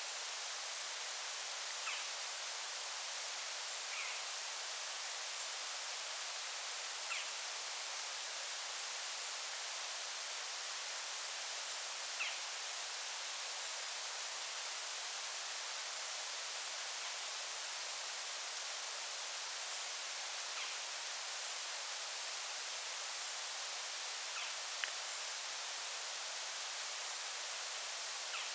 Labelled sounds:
Australian Owlet-nightjar (Aegotheles cristatus)
- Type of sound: call